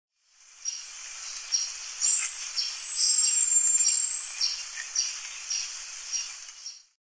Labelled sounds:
Golden-breasted Fruiteater (Pipreola aureopectus)
- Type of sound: call
- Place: Yacambu NP, Lara, Venezuela
- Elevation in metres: 1300
- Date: 1997-03-08 06:00
- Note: ID certainty 100%. (Archiv. tape 54 side A track 4 seq. A)